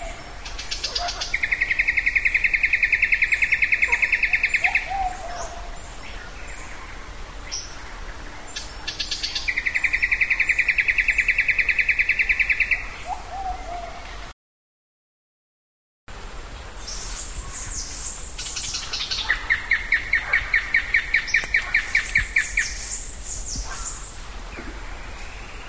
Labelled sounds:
Trilling Gnatwren (Ramphocaenus melanurus)
- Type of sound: Song